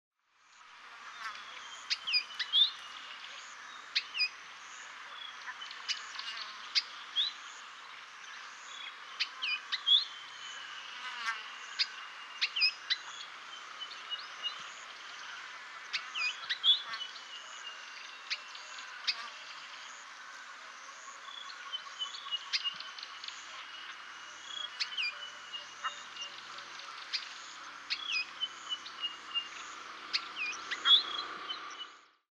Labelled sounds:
Salvadori's Seedeater (Crithagra xantholaema)
- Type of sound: call
- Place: Sof Omar, Ethiopia
- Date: 2015-12-11 14:00